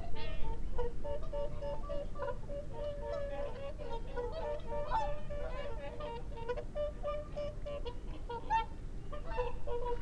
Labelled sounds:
Whooper Swan (Cygnus cygnus)